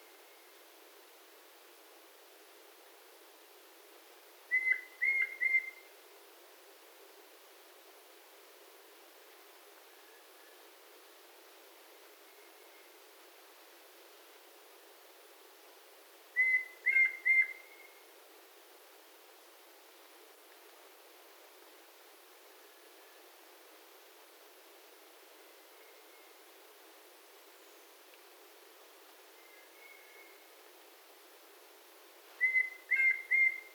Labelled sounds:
White-bellied Antpitta (Grallaria hypoleuca)
- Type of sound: song